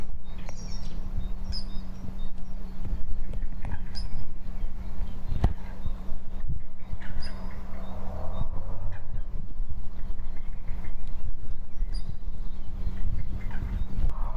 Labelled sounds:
Eurasian Coot (Fulica atra)
- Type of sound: call
- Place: Peine (near Edemissen), Niedersachsen, Germany
- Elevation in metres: 60
- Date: 2021-04-29 20:05
- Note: Olympus LS-P2- recording not modified. In a small pond with reed, at a water treatment plant site